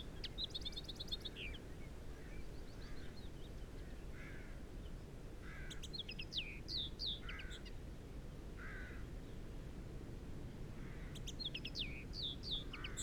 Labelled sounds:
Common Linnet (Linaria cannabina)
- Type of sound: song